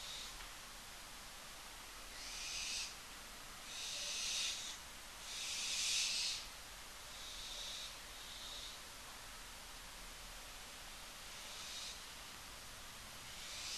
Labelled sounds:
Western Barn Owl (Tyto alba)
- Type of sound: begging call